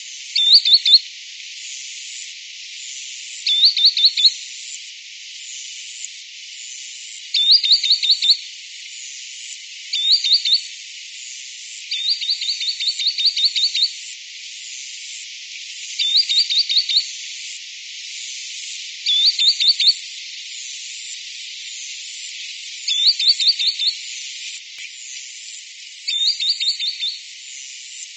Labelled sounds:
Green Sandpiper (Tringa ochropus)
- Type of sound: call
- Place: Navailles-Angos, Pyrénées-Atlantiques, Aquitaine, France
- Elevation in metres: 220
- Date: 2013-08-13 21:30
- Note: At nightfall, by the lake. I think of Tringa ochropus. Thank you for confirming